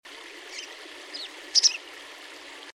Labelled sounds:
White Wagtail (Motacilla alba)
- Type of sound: flight call
- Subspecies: subpersonata
- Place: Oued Draa - Bridge to Jardine Tamnougalt, Morocco
- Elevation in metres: 906
- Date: 2010-01-03